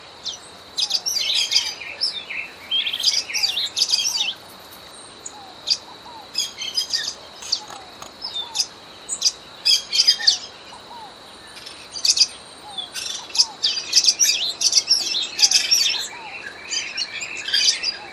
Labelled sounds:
Common Waxbill (Estrilda astrild)
- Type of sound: song
- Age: adult
- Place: Setor Samambaia, mata seca, perto da UFG-Agronomia, Goiânia-Goiás, Brazil
- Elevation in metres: 750
- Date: 2020-05-29 8:48